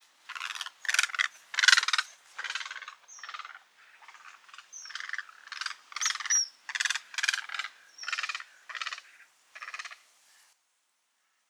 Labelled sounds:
Great Egret (Ardea alba)
- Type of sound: alarm call
- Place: Hensies, Hainaut, Région wallonne, Belgium
- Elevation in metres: 20
- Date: 2015-10-15 08:00